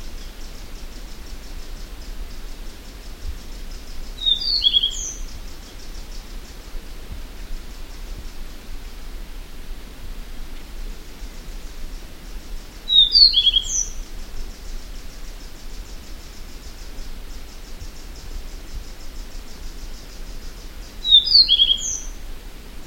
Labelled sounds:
Chinese Shortwing (Brachypteryx sinensis)
- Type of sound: song